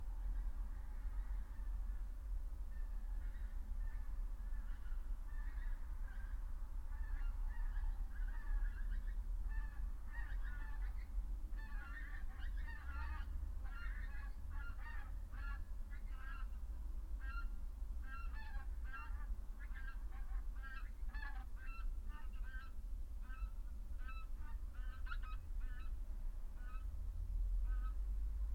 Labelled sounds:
Pink-footed Goose (Anser brachyrhynchus)
- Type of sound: nocturnal flight call
- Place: Great Britain, North Yorkshire, England, United Kingdom
- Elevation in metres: 30
- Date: 2020-11-26 23:00